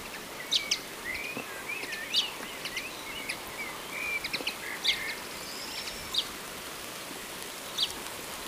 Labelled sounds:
Common Linnet (Linaria cannabina)
- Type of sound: call, flight call
- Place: Tierra de Barros (near Hornachos), Badajoz, Extremadura, Spain
- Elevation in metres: 650
- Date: 2020-05-12 19:00
- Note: Normalized -10db